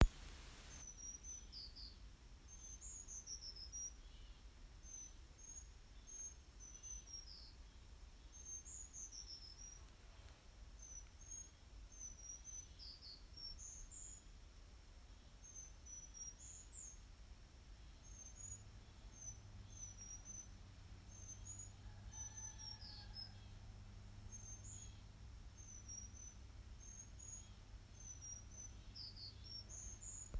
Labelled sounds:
Bundok Flycatcher (Ficedula luzoniensis)
- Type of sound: song
- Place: Baguio City (near Baguio), Benguet, Cordillera Administrative Region, Philippines
- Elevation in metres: 1500
- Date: 2018-05-04 07:50